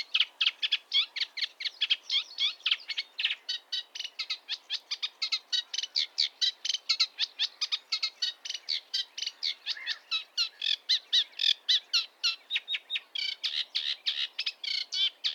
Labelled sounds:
Eurasian Reed Warbler (Acrocephalus scirpaceus)
- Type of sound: song